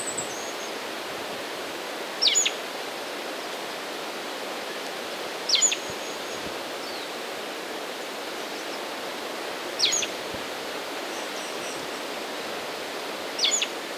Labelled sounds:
Mountain Bulbul (Ixos mcclellandii)
- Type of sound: call
- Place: Lay Shi, Hkamti, Sagaing Region, Myanmar
- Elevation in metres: 1300
- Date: 2012-03-08 15:00